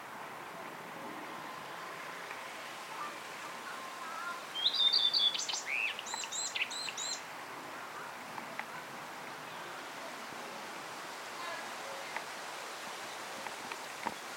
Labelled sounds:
Common Redstart (Phoenicurus phoenicurus)
- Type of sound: song
- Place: Buttermere, Cumbria, England, United Kingdom
- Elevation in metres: 140
- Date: 2019-05-12 13:33
- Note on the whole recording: Crystallised song from an unseen Common Redstart. High pass filter applied below 1kHz